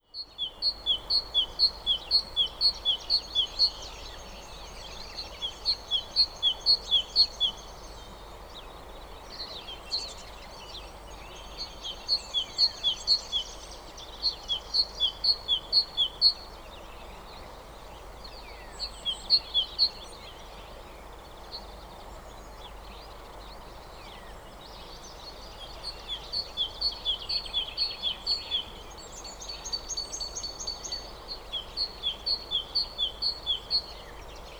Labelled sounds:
Great Tit (Parus major)
- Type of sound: song
- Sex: male
- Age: adult
- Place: Tierra de Tábara (near Tábara), Zamora, Castile and León, Spain
- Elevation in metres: 750
- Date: 2023-03-21 08:00